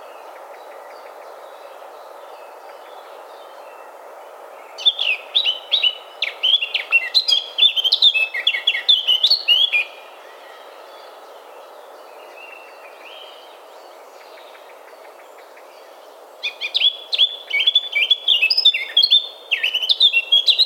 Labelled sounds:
Eurasian Blackcap (Sylvia atricapilla)
- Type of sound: song